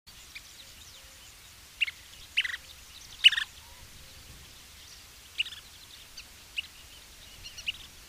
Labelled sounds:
Kentish Plover (Charadrius alexandrinus)
- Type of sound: flight call
- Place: brazo del este, sevilla, andalucía, Spain
- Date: 2016-05-20
- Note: El brazo del este es un complejo mosaico de campos de arroz, canales de irrigación de éstos y valdíos. Los canales de riego acaban llenándose de diferentes tipos de vegetación de humedal y congregan mucha vida. En concreto este audio está realizado en una extensión valdía